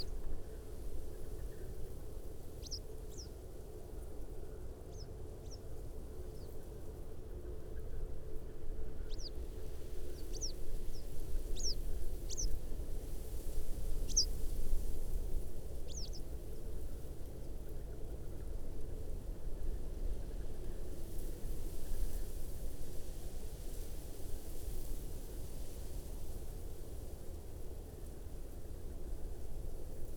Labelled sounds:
Western Yellow Wagtail (Motacilla flava)
- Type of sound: call, flight call
- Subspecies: flavissima
- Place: Ryedale District, North Yorkshire, England, United Kingdom
- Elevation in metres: 90
- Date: 2019-09-05 08:25
- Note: Yellow wagtail call ... parabolic ... not filtered ... background noise